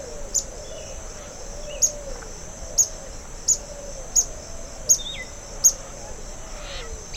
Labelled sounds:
Spotted Tody-Flycatcher (Todirostrum maculatum)
- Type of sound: song
- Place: Manaus, Amazonas, Brazil
- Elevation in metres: 10
- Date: 2016-10-19 07:30